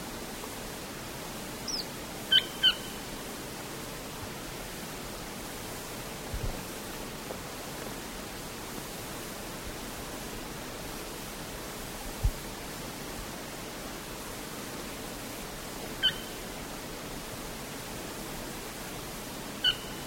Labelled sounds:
Zimmer's Tapaculo (Scytalopus zimmeri)
- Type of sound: call